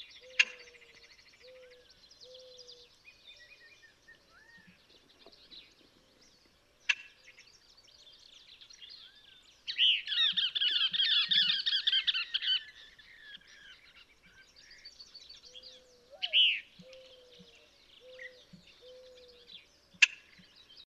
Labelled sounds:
Great-tailed Grackle (Quiscalus mexicanus)
- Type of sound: call